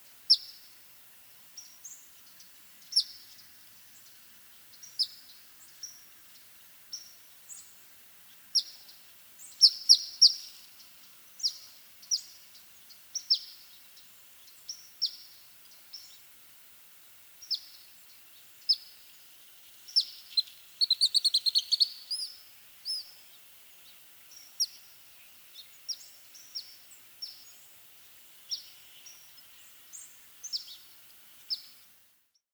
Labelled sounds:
Black Phoebe (Sayornis nigricans)
- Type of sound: call